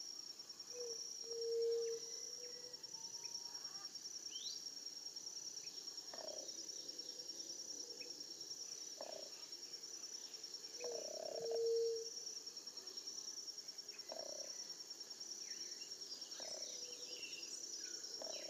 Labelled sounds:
Green Ibis (Mesembrinibis cayennensis)
- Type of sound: call